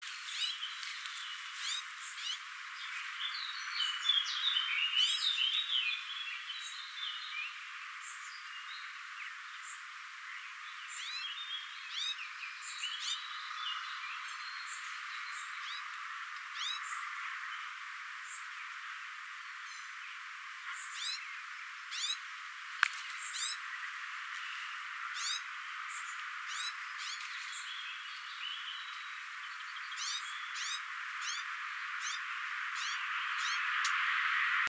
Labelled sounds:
Lesser Whitethroat (Curruca curruca)
- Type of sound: begging call
- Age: juvenile
- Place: Mława (near Mlawa), Mława County, Masovian Voivodeship, Poland
- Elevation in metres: 140
- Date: 2012-07-07 17:00
- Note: In the bushes, seen 1 ad and 2 juv Sylvia curruca. Before the alarm call. At a distance of 10-12 m - Marsh Warbler nesting. Recorded distance 3m (Olympus LS-3)